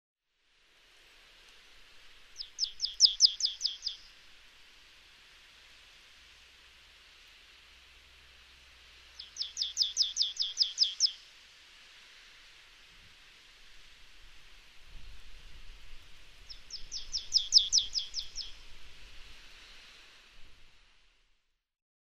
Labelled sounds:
White-capped Bunting (Emberiza stewarti)
- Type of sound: song
- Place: Kokpek Canyon, Kazakhstan
- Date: 2023-05-18 14:00